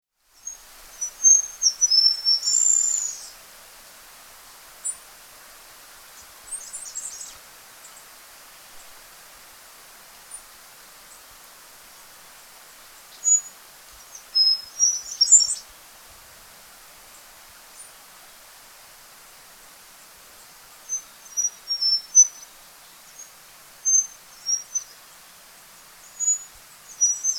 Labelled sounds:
Bluish Flowerpiercer (Diglossa caerulescens)
- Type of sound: song
- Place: Jardin, Antioquia, Colombia
- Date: 2011-02-05 16:30